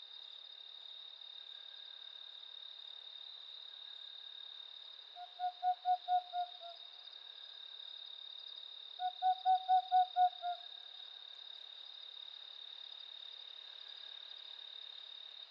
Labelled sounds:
Whiskered Screech Owl (Megascops trichopsis)
- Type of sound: song